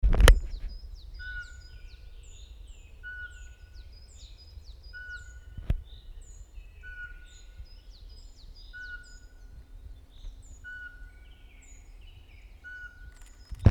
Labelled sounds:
Eurasian Pygmy Owl (Glaucidium passerinum)
- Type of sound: song
- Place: Gmina Chocianów, Polkowice County, Województwo dolnośląskie, Poland
- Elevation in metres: 160
- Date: 2019-03-23 17:30